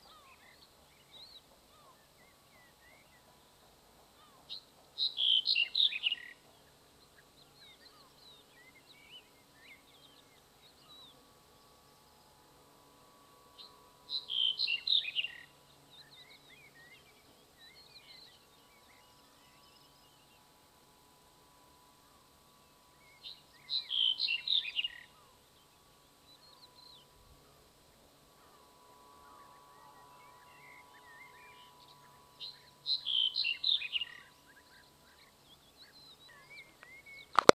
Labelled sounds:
Black-headed Bunting (Emberiza melanocephala)
- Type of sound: song